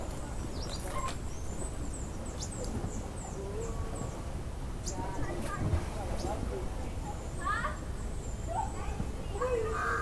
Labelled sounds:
Large-billed Crow (Corvus macrorhynchos)
- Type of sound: call
- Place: Dinigat, Philippines
- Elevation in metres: 5
- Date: 2019-04-11 16:00